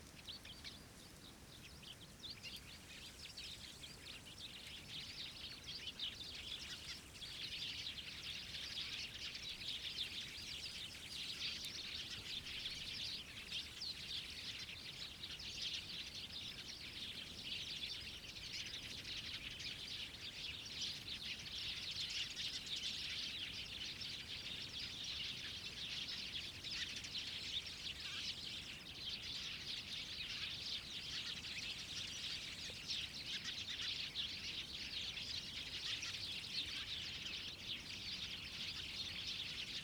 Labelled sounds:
Eurasian Tree Sparrow (Passer montanus)
- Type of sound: call
- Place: Gmina Rydzyna (near Dąbcze), leszczyński, Greater Poland Voivodeship, Poland
- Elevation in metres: 90
- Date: 2020-08-31 13:36
- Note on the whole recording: Small reed bed at small water reservoir. Flock of at least 20 birds. Windy. Insects. Recorder Zoom H1N. No edit. The same birds as on XC 585888